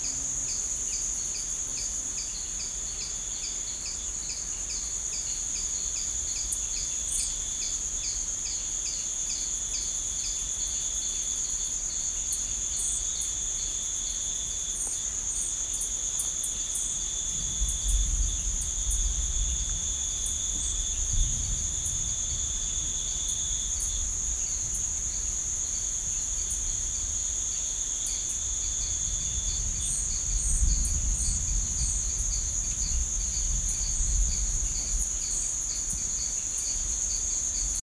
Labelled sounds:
Madagascar Yellowbrow (Crossleyia xanthophrys)
- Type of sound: call